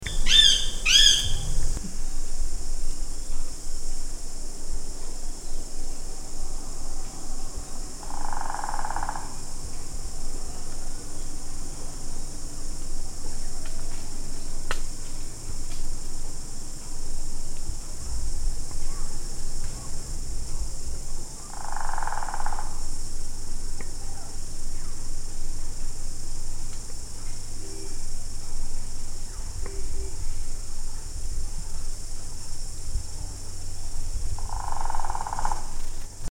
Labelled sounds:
Pale-headed Woodpecker (Gecinulus grantia)
- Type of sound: call, drumming
- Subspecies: indochinensis
- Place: Seima Biodiversity Conservation Area - trails behind HQ, Cambodia
- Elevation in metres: 140
- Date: 2012-03-16 16:40
- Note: Partial call followed by drumming (on bamboo) in response to playback. In heavily degraded forest dominated by bamboo. Same bird as XC97864-5. This cut is two separate cuts pasted together